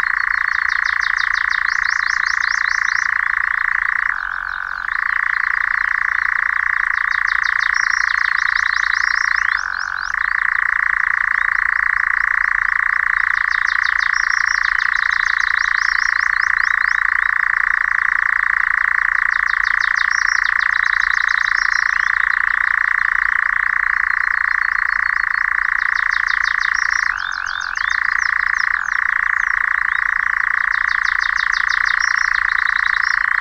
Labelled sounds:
European Nightjar (Caprimulgus europaeus)
- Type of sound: song